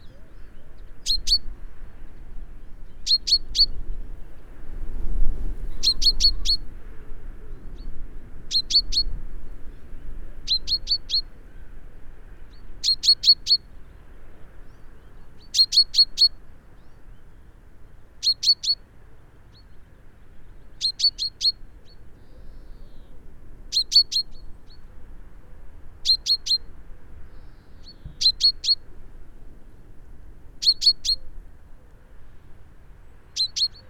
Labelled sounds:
Common Chaffinch (Fringilla coelebs)
- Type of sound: call